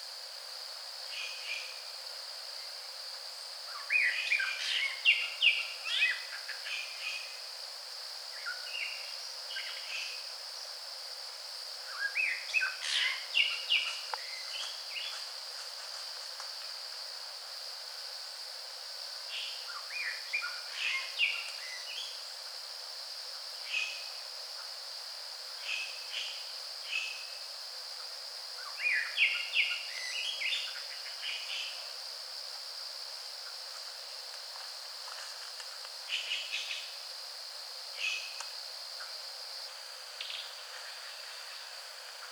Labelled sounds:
Blue Mockingbird (Melanotis caerulescens)
- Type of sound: song